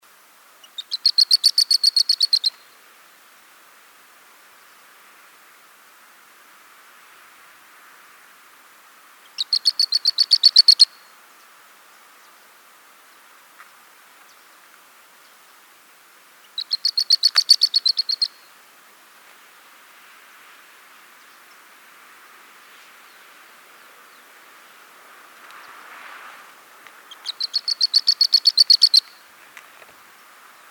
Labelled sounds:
Scale-throated Earthcreeper (Upucerthia dumetaria)
- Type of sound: song
- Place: El Infiernillo, Tucuman, Argentina
- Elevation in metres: 2860
- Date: 2006-12-14 09:40